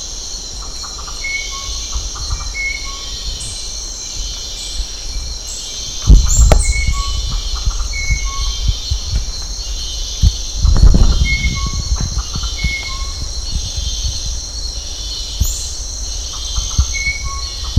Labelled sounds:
Song Wren (Cyphorhinus phaeocephalus)
- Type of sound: song